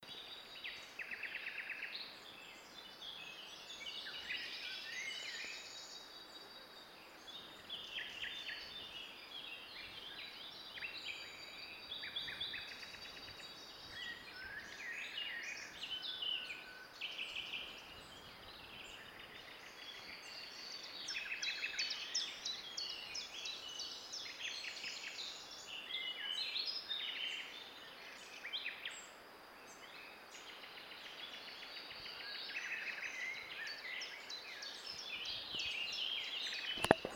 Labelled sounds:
Common Nightingale (Luscinia megarhynchos)
- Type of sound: song
- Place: Bignicourt-sur-Saulx, Marne, Grand Est, France
- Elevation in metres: 120
- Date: 2020-05-15 11:00